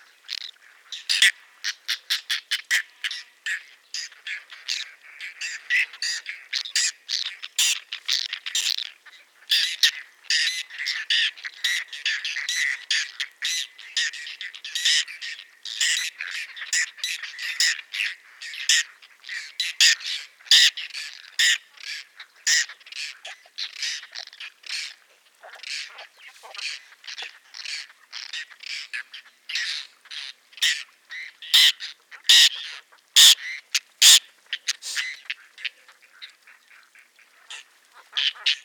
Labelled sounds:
Whiskered Tern (Chlidonias hybrida)